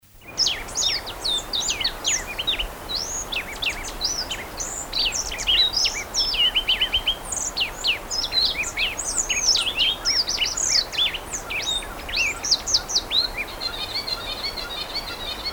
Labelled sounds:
Pale-naped Brushfinch (Atlapetes pallidinucha)
- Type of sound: song
- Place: Reserva Iguaque (SFF), Villa de Leyva, Boyaca, Colombia
- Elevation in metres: 2850
- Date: 2002-06-27 05:50